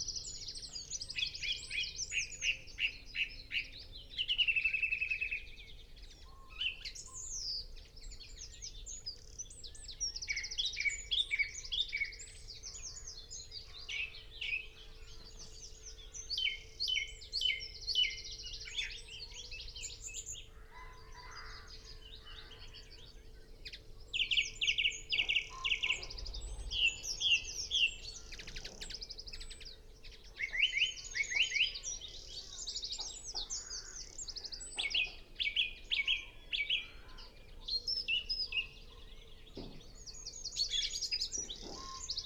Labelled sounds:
Song Thrush (Turdus philomelos)
- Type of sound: song